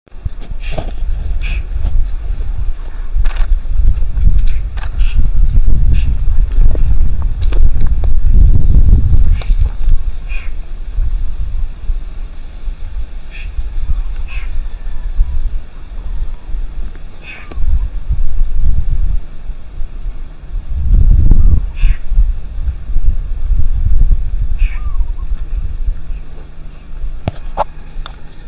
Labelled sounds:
Southern Marquesan Reed Warbler (Acrocephalus mendanae)
- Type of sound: call
- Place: Ua-Pou, Northern Group, Marquesas Islands, France
- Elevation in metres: 750
- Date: 2022-03-18 08:06
- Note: At request of a local, the listed location is imprecise – accurate enough only to identify the island. This is the same bird as the other recording from approximately the same time